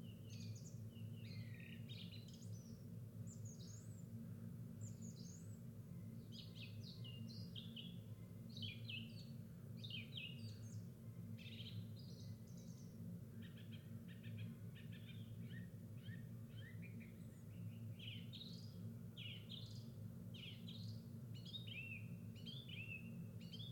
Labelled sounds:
Song Thrush (Turdus philomelos)